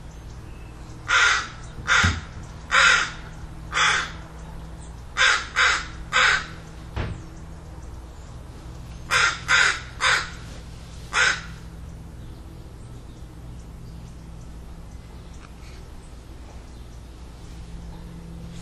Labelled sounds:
American Crow (Corvus brachyrhynchos)
- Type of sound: call